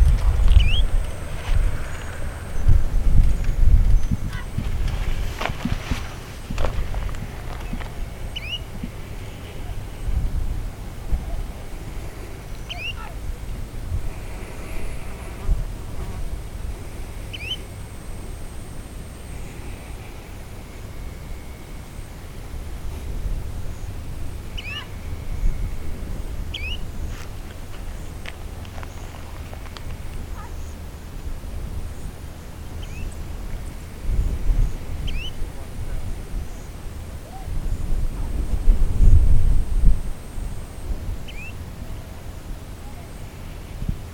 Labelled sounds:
Kittlitz's Plover (Charadrius pecuarius)
- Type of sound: alarm call